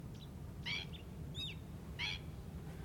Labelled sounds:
Black-winged Stilt (Himantopus himantopus)
- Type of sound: call
- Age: adult
- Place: Vila Franca de Xira, Vila Franca de Xira, Lisbon, Portugal
- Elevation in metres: 0
- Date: 2023-12-30 11:30